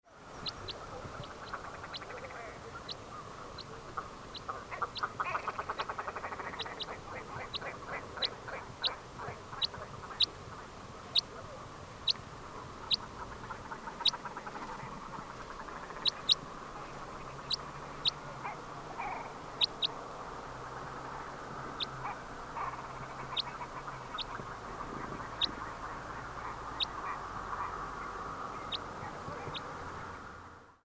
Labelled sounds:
Red Crossbill (Loxia curvirostra)
- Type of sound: flight call
- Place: Harden Quarries, Penistone, South Yorkshire, England, United Kingdom
- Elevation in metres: 400
- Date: 2021-09-18 07:31
- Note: N11 flight calls from a single on migration